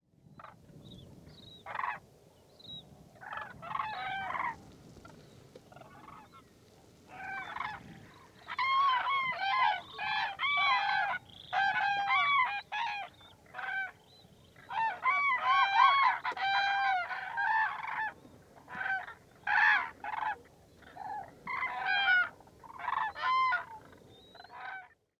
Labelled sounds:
Common Crane (Grus grus)
- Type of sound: call
- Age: adult, juvenile
- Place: Campo de Daroca (near Gallocanta), Zaragoza, Aragón, Spain
- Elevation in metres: 1000
- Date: 2022-01-08 17:30
- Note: A flock of birds feeding in a crop